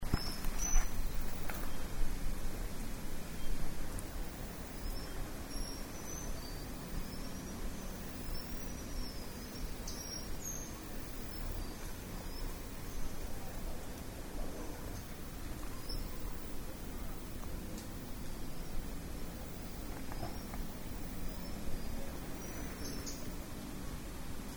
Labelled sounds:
Lompobattang Flycatcher (Ficedula bonthaina)
- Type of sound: song
- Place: Sulawesi: nr Molino, Lompobattang Mts, Indonesia
- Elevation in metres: 1080
- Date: 2011-08-27 06:55